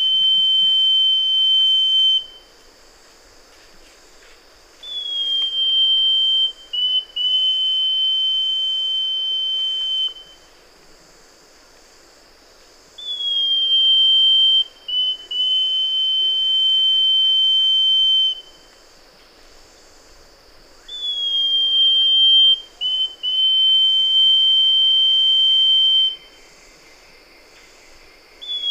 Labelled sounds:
Papuan Scrub Robin (Drymodes beccarii)
- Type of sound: song